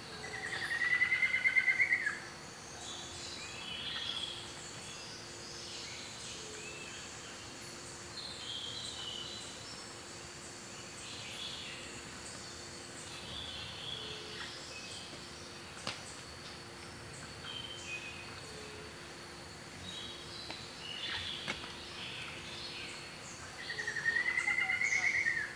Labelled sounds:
Rusty-breasted Antpitta (Grallaricula ferrugineipectus)
- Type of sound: song